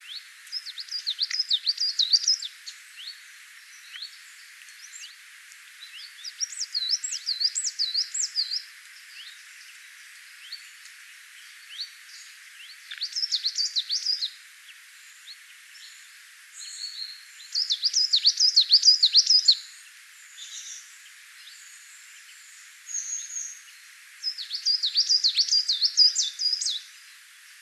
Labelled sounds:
Coal Tit (Periparus ater)
- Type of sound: song
- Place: Augsburg, Lech km 47, 0--km 50, 4, Germany
- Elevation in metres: 500
- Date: 2014-09-30 08:30
- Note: at riverside of 'Lech'